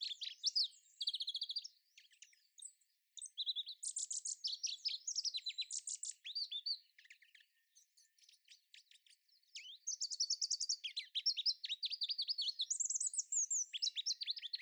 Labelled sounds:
Pallas's Leaf Warbler (Phylloscopus proregulus)
- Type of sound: song